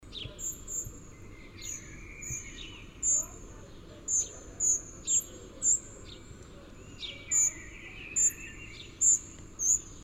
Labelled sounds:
Mediterranean Flycatcher (Muscicapa tyrrhenica)
- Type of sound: song
- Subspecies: balearica
- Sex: male
- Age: adult
- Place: Majorca (near Lluc), Islas Baleares, Islas Baleares, Spain
- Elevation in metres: 480
- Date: 2016-05-27 07:30